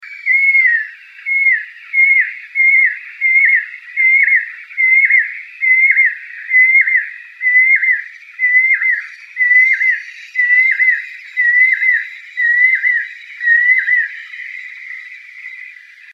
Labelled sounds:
Banded Kingfisher (Lacedo pulchella)
- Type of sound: song
- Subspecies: amabilis
- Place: Cát Tiên National Park, Vietnam
- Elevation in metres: 140
- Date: 2010-03-06